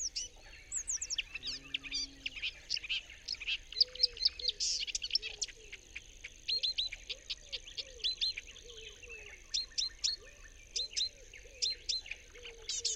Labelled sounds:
Marsh Warbler (Acrocephalus palustris)
- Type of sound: song